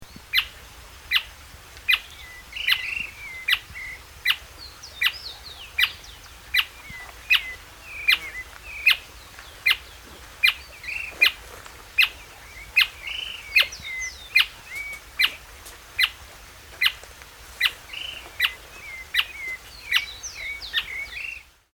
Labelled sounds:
Brasilia Tapaculo (Scytalopus novacapitalis)
- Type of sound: song
- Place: Serra da Canastra, Minas Gerais, Brazil
- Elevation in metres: 1000
- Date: 2011-11-17